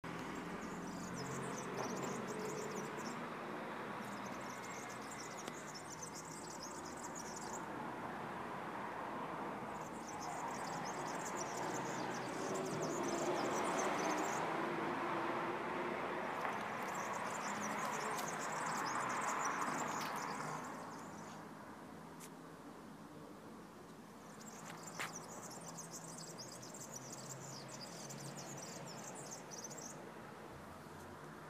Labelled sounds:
European Serin (Serinus serinus)
- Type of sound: song
- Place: Sesto San Giovanni, Città Metropolitana di Milano, Lombardia, Italy
- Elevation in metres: 140
- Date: 2016-02-20 16:00